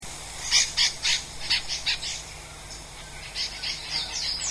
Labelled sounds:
Grey-hooded Flycatcher (Mionectes rufiventris)
- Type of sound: call
- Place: Parque do Zizo, Sao Paulo State, Brazil
- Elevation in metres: 630
- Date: 2005-11-28 8:40